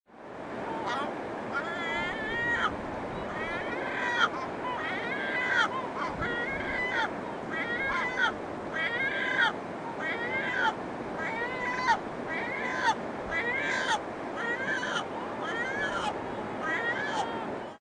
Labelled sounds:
Yellow-legged Gull (Larus michahellis)
- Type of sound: call
- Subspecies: atlantis
- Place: Montaña Clara, Lanzarote, Las Palmas, Canary Islands, Spain
- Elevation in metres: 200
- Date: 2020-01-20 05:00